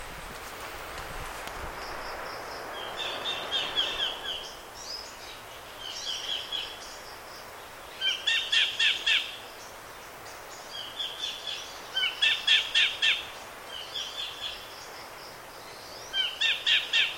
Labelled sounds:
Collared Kingfisher (Todiramphus chloris)
- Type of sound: call
- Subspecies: laubmannianus
- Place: Mantanani Resort, Pulau Mantanani Besar, Sabah, Borneo, Malaysia
- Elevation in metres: 20
- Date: 2013-08-27 07:30